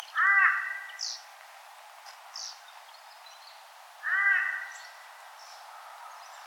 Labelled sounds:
Torresian Crow (Corvus orru)
- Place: Karara, Southern Downs Regional, Queensland, Australia
- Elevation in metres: 500
- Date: 2023-09-29 09:30
- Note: I would be interested in knowing the species that can be heard. Thank you in advance